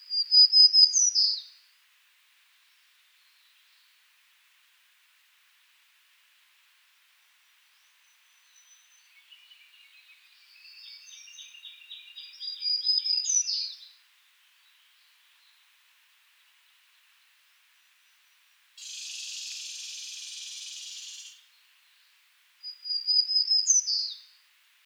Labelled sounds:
Townsend's Warbler (Setophaga townsendi)
- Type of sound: song